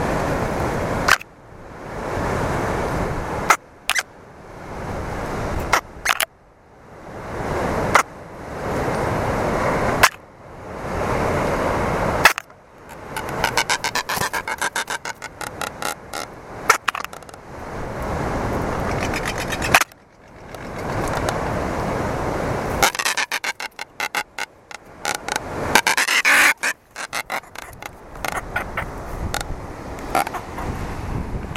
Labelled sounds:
Red-footed Booby (Sula sula)
- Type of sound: call
- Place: Tromelin Island, France
- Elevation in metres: 10
- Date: 2013-04-30 11:00